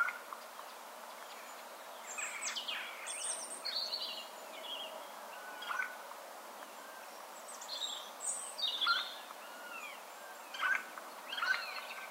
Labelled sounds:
Eurasian Jay (Garrulus glandarius)
- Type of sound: song